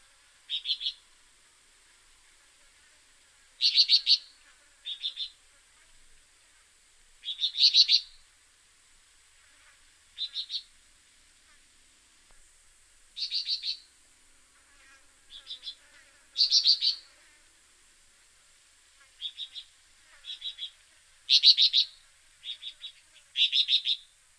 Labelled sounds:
Yellow-billed Shrike (Corvinella corvina)
- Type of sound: call